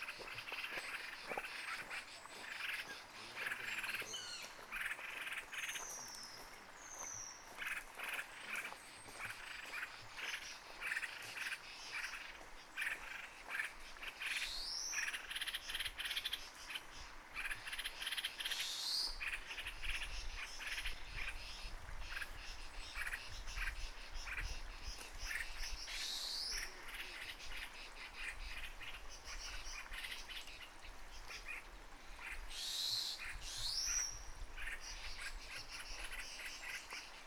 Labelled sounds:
Rusty Laughingthrush (Pterorhinus poecilorhynchus)
- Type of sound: call